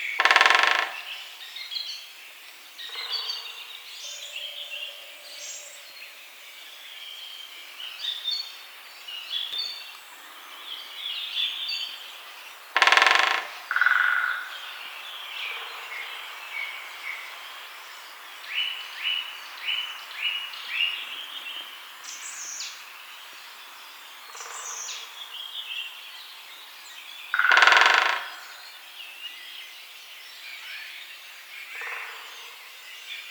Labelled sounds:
Great Spotted Woodpecker (Dendrocopos major)